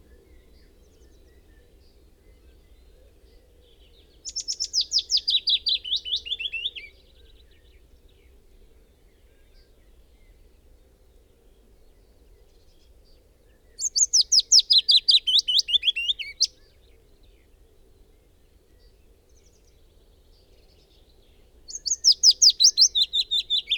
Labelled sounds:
Willow Warbler (Phylloscopus trochilus)
- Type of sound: song